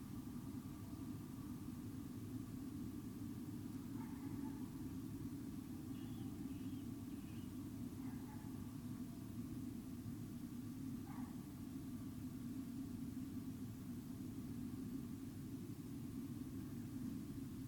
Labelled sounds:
Water Rail (Rallus aquaticus)
- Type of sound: nocturnal flight call